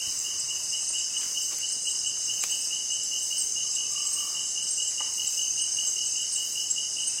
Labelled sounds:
Rufous-sided Broadbill (Smithornis rufolateralis)
- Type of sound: call
- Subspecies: rufolateralis
- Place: Walk into 'Abrafo forest'. From track W of R82. Near Odumase Abrafo. Near Kakum NP, Twifo, Central, Ghana
- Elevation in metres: 190
- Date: 2017-11-25 17:20